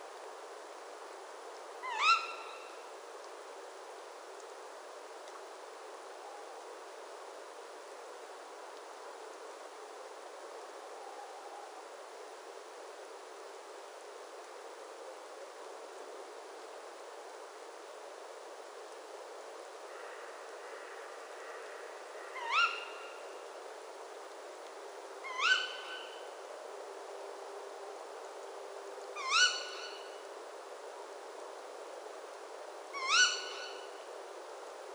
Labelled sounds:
Tawny Owl (Strix aluco)
- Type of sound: call